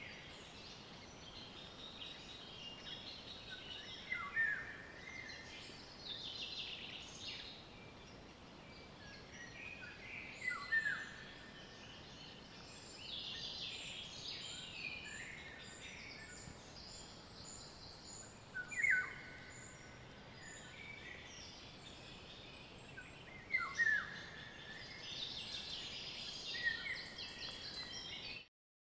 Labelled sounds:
Eurasian Golden Oriole (Oriolus oriolus)
- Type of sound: song